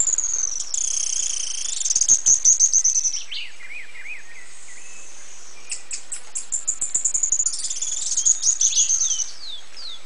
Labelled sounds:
Olive Spinetail (Cranioleuca obsoleta)
- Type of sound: song
- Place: Taió, Santa Catarina, Brazil
- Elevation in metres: 440
- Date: 2010-11-07 10:09